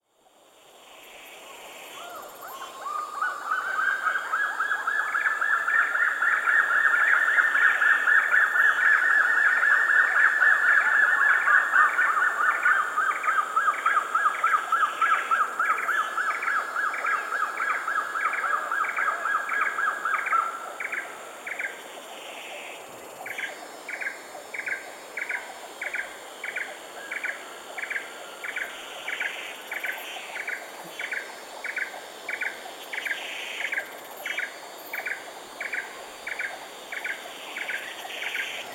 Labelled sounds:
Bushy-crested Hornbill (Anorrhinus galeritus)
- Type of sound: song
- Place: Main Road Near Research Station, Bala Sector, Hala-Bala Wildlife Sanctuary, Thailand
- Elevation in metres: 140
- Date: 2014-06-21 18:00
- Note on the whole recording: Approximately 2.5 minutes removed at 0:40